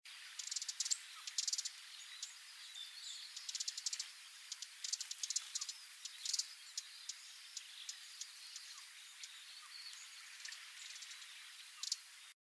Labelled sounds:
Broad-billed Hummingbird (Cynanthus latirostris)
- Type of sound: call
- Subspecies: magicus
- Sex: female
- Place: Portal, Arizona, United States
- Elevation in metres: 1400
- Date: 2010-12-22 10:50